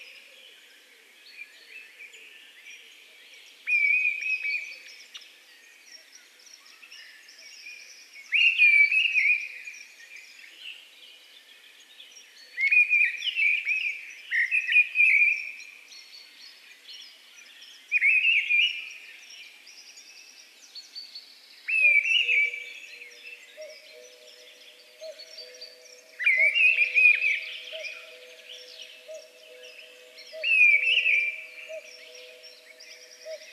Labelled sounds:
Mistle Thrush (Turdus viscivorus)
- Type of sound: song